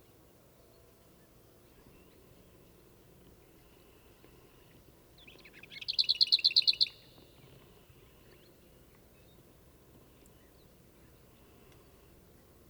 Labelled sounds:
Lesser Whitethroat (Curruca curruca)
- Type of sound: song